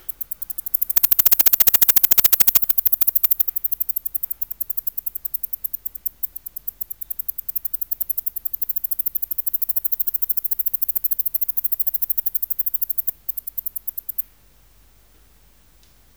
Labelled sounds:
Mormon Cricket (Anabrus simplex)
- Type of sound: calling song
- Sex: male
- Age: adult
- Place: Colorado, Nederland bei Boulder, United States
- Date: 1995-08-26
- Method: studio recording
- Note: Filename: ansi9501_125.wav; light: position-detection lamp; tape no.: R95-5